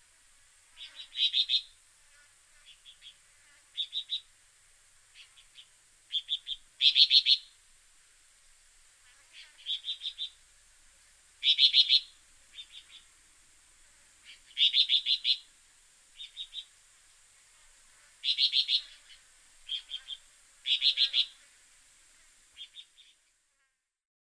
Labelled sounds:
Yellow-billed Shrike (Corvinella corvina)
- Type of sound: call